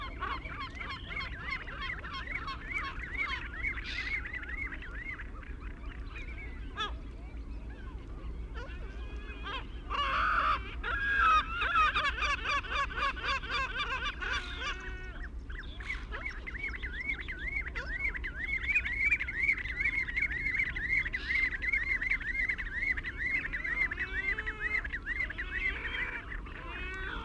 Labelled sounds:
Common Ringed Plover (Charadrius hiaticula)
- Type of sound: call
- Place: Suffolk Coastal District (near Gedgrave), Suffolk, England, United Kingdom
- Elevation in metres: 0
- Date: 2000-08-21 07:20